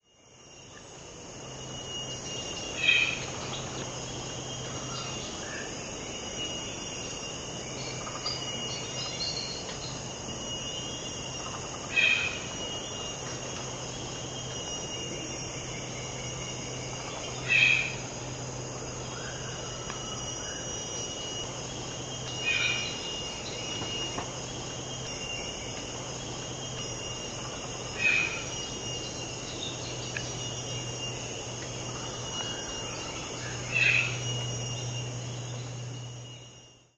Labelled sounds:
Bornean Peacock-Pheasant (Polyplectron schleiermacheri)
- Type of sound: call
- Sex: male
- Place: Telupid Forest, Sabah, Malaysia
- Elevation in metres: 700
- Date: 2023-07-03 09:00